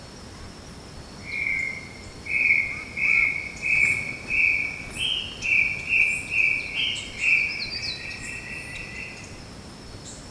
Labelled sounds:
Brown Tinamou (Crypturellus obsoletus)
- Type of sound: song
- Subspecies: obsoletus
- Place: Parque Provincial Cruce Caballero, Misiones, Argentina
- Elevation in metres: 650
- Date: 2019-03-23 08:00